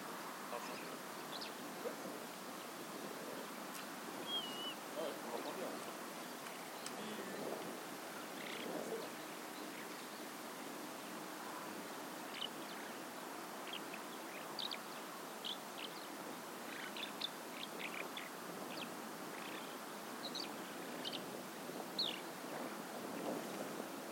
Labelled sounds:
Grey Plover (Pluvialis squatarola)
- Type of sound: flight call